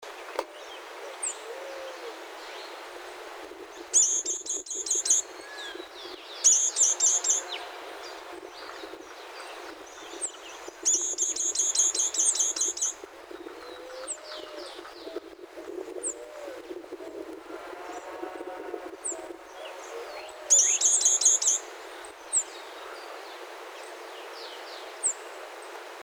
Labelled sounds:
White-throated Hummingbird (Leucochloris albicollis)
- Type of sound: song
- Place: São Luiz do Paraitinga, São Paulo, Brazil
- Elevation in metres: 1000
- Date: 2011-11-02 11:30